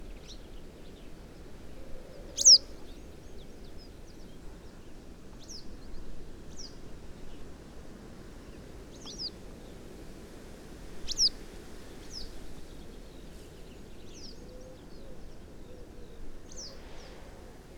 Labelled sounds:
Western Yellow Wagtail (Motacilla flava)
- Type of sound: flight call
- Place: Ryedale District (near West Lutton), North Yorkshire, England, United Kingdom
- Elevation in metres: 120
- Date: 2016-07-01 06:57